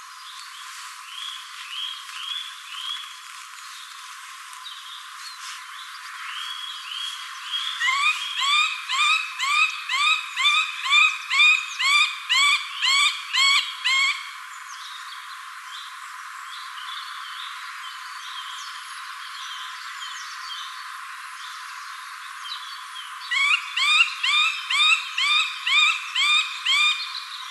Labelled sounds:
Middle Spotted Woodpecker (Dendrocoptes medius)
- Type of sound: song